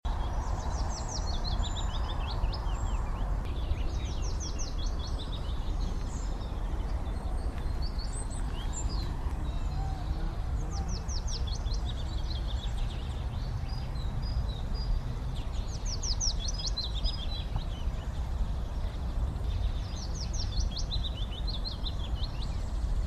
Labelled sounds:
Willow Warbler (Phylloscopus trochilus)
- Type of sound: song
- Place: Parque de Lazer do Castelinho (near Vila Nova de Cerveira), Vila Nova de Cerveira, Viana do Castelo, Portugal
- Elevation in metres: 0
- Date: 2018-04-21 09:19